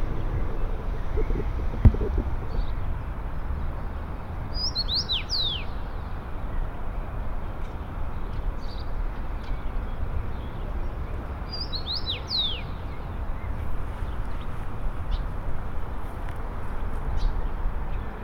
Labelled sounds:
Common Rosefinch (Carpodacus erythrinus)
- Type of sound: song